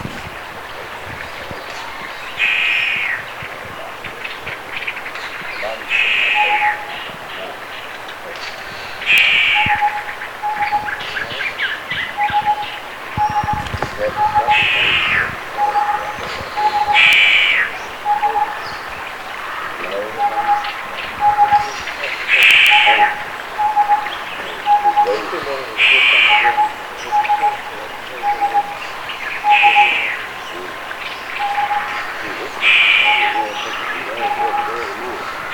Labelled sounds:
Tropical Boubou (Laniarius major)
- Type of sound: duet, song
- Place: Naro Moru River Lodge, Kenya
- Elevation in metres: 1965
- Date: 2000-07-13
- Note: One bird gives harsh call, the other a flute-like song